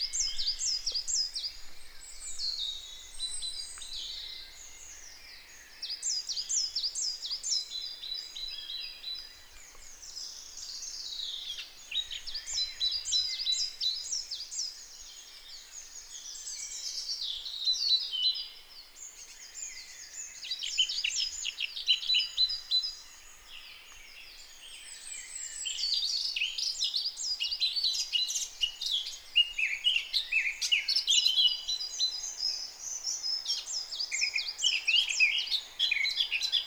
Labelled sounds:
Eurasian Blackcap (Sylvia atricapilla)
- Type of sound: song